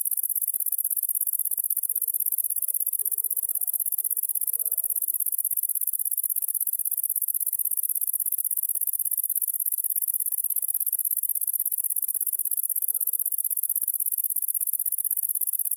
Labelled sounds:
Great Green Bush-cricket (Tettigonia viridissima)
- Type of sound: calling song